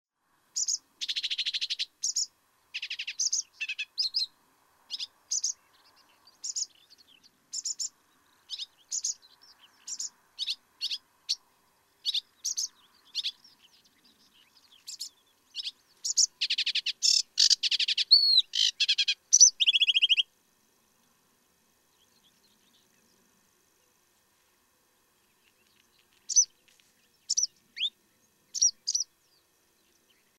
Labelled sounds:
Sedge Warbler (Acrocephalus schoenobaenus)
- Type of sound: song
- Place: Hengstdijk, Hulst, Zeeland, Netherlands
- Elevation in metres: 0
- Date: 2019-05-18 07:30